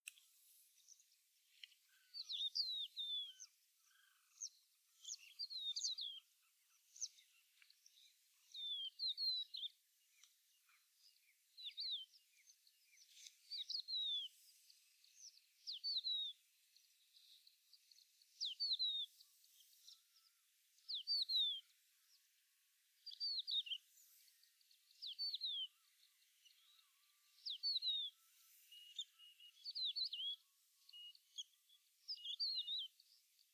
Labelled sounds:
Crested Lark (Galerida cristata)
- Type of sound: song
- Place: Jarar, Agra, Uttar Pradesh, India
- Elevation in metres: 160
- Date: 2015-12-06 08:30